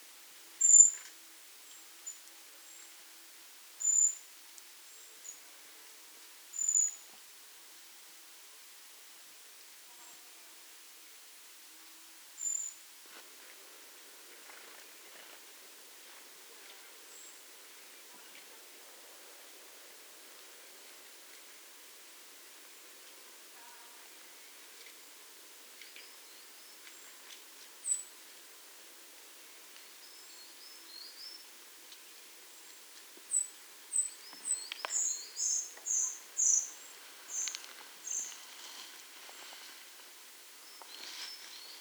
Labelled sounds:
Eurasian Treecreeper (Certhia familiaris)